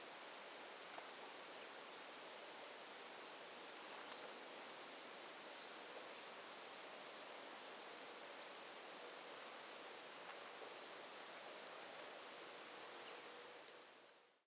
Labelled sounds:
Common Firecrest (Regulus ignicapilla)
- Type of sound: call